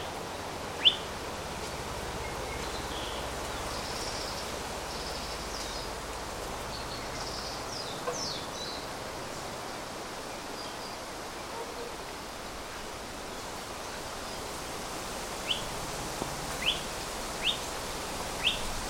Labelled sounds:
Hawaii Elepaio (Chasiempis sandwichensis)